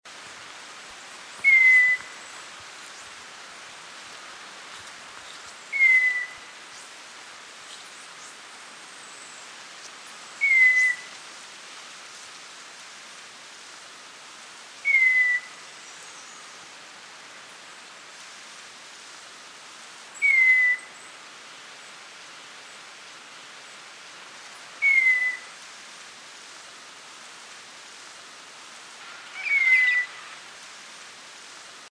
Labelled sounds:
Rufous-faced Antpitta (Grallaria erythrotis)
- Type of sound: call
- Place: Locotal, La Siberia, Santa Cruz, Bolivia
- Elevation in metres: 2500
- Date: 2021-02-21 18:11